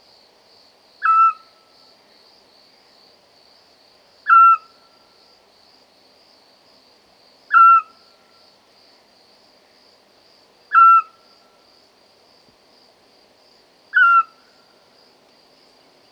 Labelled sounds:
Eurasian Scops Owl (Otus scops)
- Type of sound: song